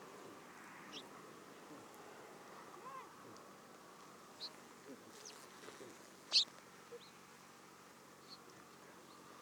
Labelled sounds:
Pallas's Reed Bunting (Emberiza pallasi)
- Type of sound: flight call
- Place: Altanteel, Zereg, Khovd, Mongolia
- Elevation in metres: 1100
- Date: 2022-09-02 09:30